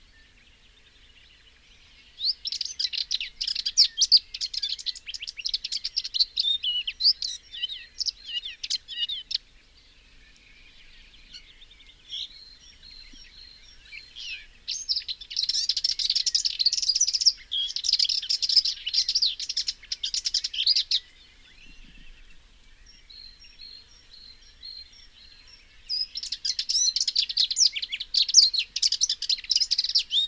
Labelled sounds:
Eastern Subalpine Warbler (Curruca cantillans)